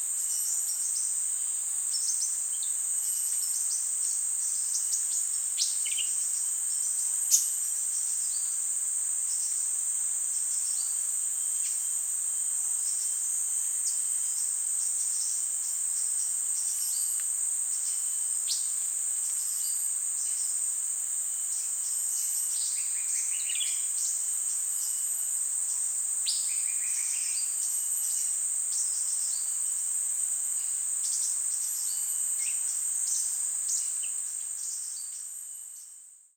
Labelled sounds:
Javan Leafbird (Chloropsis cochinchinensis)